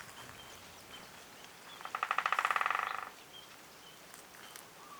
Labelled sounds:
Freckle-breasted Woodpecker (Dendrocopos analis)
- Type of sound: drumming
- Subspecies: longipennis
- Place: Kumphawapi Lake SW fields, Thailand
- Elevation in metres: 170
- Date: 2017-02-12 14:03